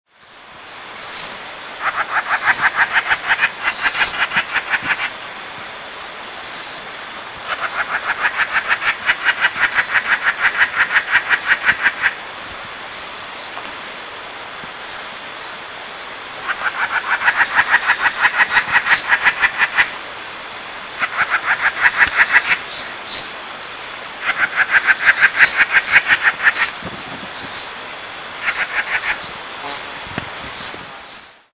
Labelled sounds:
Yellow-billed Cacique (Amblycercus holosericeus)
- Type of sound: call
- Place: Abra Patricia, Amazonas, Peru
- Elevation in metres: 2000
- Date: 2007-02-20 16:45